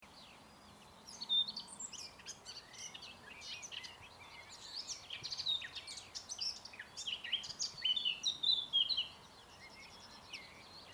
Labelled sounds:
Eurasian Blackcap (Sylvia atricapilla)
- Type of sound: song
- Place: Walheim, Baden-Württemberg, Germany
- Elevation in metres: 260
- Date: 2012-05-07